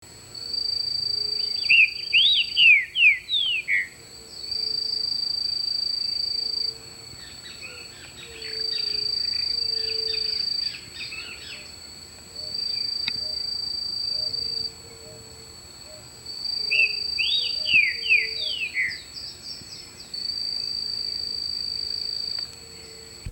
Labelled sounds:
Green-winged Saltator (Saltator similis)
- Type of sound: song
- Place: Dunas, área de proteção ambiental, Las Acácias - Pelotas, Rio Grande do Sul, Brazil
- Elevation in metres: 0
- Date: 2007-12-02 08:50